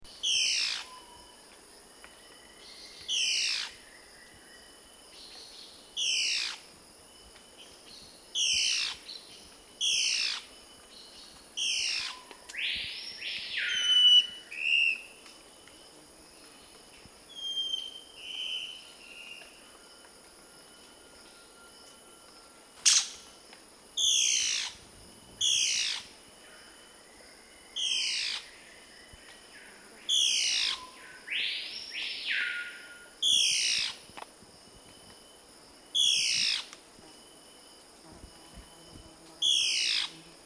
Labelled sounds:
Black-spotted Bare-eye (Phlegopsis nigromaculata)
- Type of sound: alarm call, call, song
- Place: Cristalino Jungle Lodge, MT, Brazil
- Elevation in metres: 260
- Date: 2013-09-15 17:00
- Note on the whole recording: Two birds calling from understory of terra firme